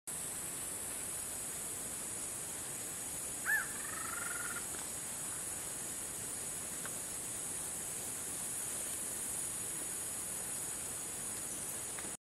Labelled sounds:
Black-crowned Antshrike (Thamnophilus atrinucha)
- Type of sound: song
- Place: Buenaventura (near San Cipriano), Buenaventura, Valle del Cauca, Colombia
- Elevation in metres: 200
- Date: 2018-04-06 08:30
- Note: San Cipriano, Valle del Cauca